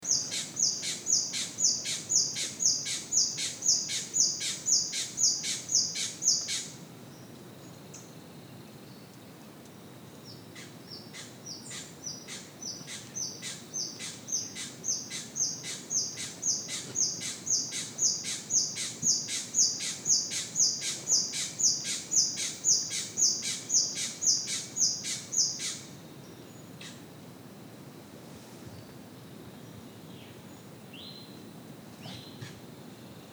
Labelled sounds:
Smoky Robin (Peneothello cryptoleuca)
- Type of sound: alarm call
- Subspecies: cryptoleuca
- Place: Arfak Mountain Trek, near Mokwan Village, West Papua >1800m (approx), Indonesia
- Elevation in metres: 2400
- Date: 2013-08-06 08:55
- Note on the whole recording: The bird was not seen making this vocalisation but I believe it was an alarm call by the same bird as XC163244, XC163247, XC163251 in response to playback